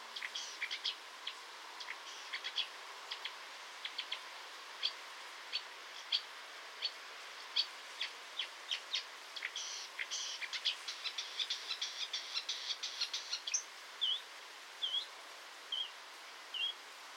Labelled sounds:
Marsh Warbler (Acrocephalus palustris)
- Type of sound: imitation